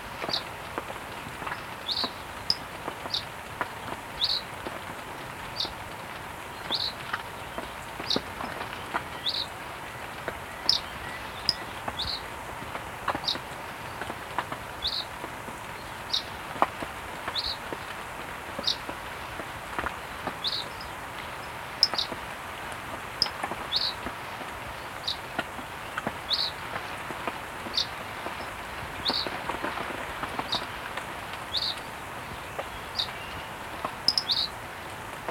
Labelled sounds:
Rufous-breasted Chat-Tyrant (Ochthoeca rufipectoralis)
- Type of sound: dawn song